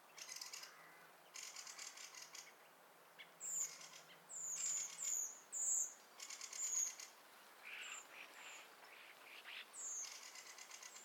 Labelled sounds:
Mistle Thrush (Turdus viscivorus)